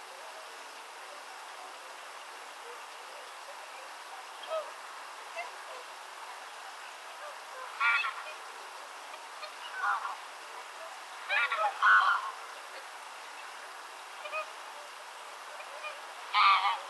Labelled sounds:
Whooper Swan (Cygnus cygnus)